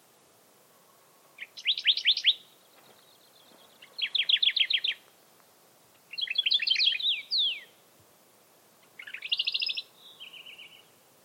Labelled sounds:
Radde's Warbler (Phylloscopus schwarzi)
- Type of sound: song
- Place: Rechka Mishiha village at Baikal Ringing Station, Tankhoy, Irkutsk, Russian Federation
- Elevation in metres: 460
- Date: 2019-06-06 06:00